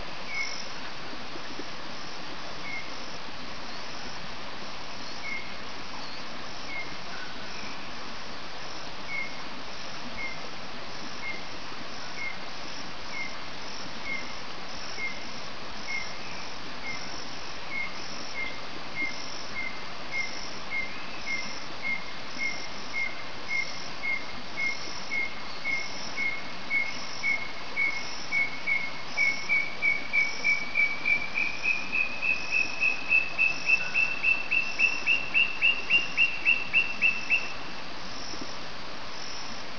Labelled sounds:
Brown Tinamou (Crypturellus obsoletus)
- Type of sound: song
- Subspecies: obsoletus
- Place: Rio Bonito de Baixo - Nova Friburgo - RJ, Brazil
- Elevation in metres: 850
- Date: 2013-12-01 10:30